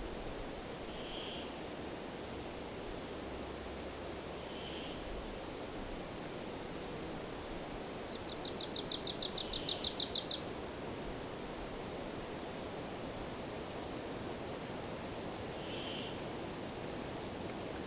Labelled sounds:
Arctic Warbler (Phylloscopus borealis)
- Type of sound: song